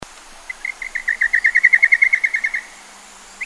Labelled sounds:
Least Nighthawk (Chordeiles pusillus)
- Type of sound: canto de voo
- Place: Área 6 - Consultoria Terracal, Guadalupe-PI, Piauí, Brazil
- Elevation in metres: 155
- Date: 2015-03-17 18:10